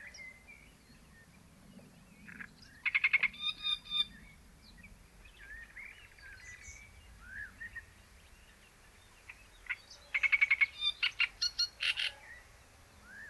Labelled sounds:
Great Reed Warbler (Acrocephalus arundinaceus)
- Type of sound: song